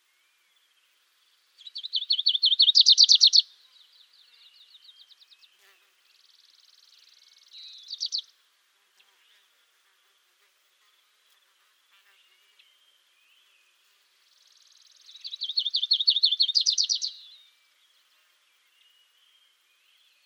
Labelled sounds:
Grace's Warbler (Setophaga graciae)
- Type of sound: song